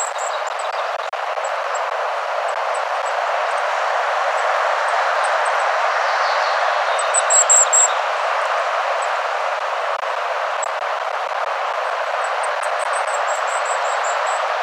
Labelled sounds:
Goldcrest (Regulus regulus)
- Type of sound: call